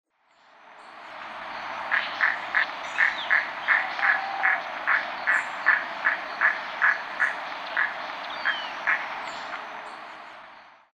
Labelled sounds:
Orange-fronted Barbet (Capito squamatus)
- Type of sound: call
- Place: Santo Domingo: 'Tinalandia', Ecuador
- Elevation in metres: 850